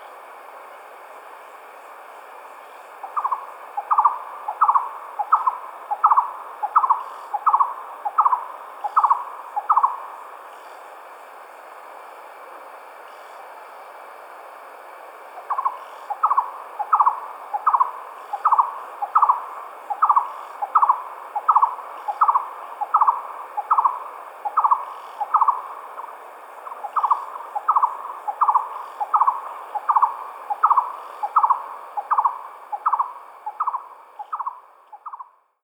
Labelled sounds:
Blue-throated Barbet (Psilopogon asiaticus)
- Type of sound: song